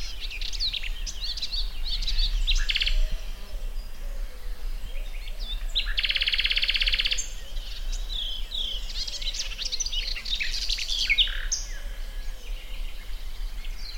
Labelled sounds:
Melodious Warbler (Hippolais polyglotta)
- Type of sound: song